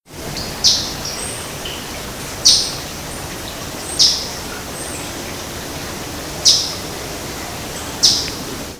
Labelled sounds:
Ruby-crowned Tanager (Tachyphonus coronatus)
- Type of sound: call
- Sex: male
- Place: Botanic Garden of São Paulo, São Paulo State, Brazil
- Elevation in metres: 700
- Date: 2012-08-11 08:00